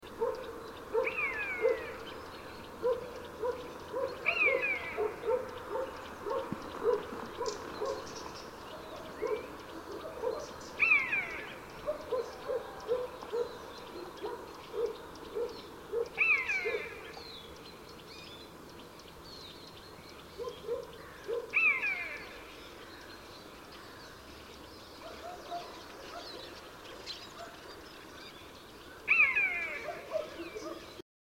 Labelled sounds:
Common Buzzard (Buteo buteo)
- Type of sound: call
- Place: Saint-Albin-de-Vaulserre, Isère, Auvergne-Rhône-Alpes, France
- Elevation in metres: 320
- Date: 2019-01-01 08:00